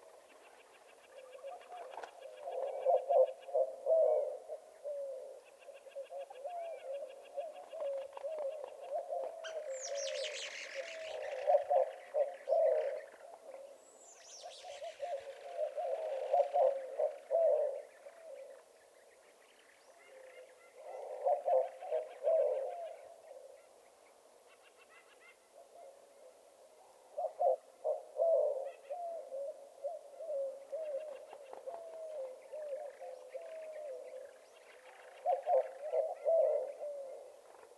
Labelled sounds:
White-winged Dove (Zenaida asiatica)
- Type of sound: song